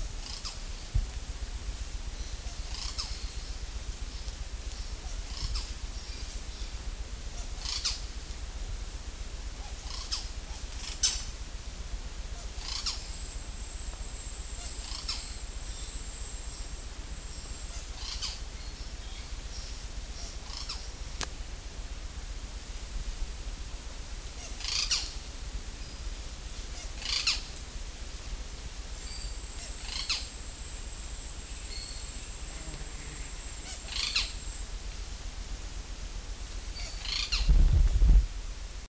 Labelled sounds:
Black-bellied Cuckoo (Piaya melanogaster)
- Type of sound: call